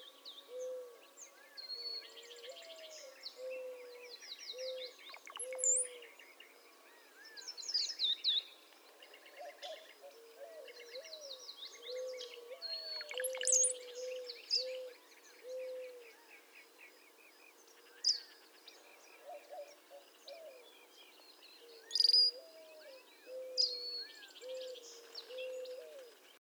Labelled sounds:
Brown-headed Cowbird (Molothrus ater)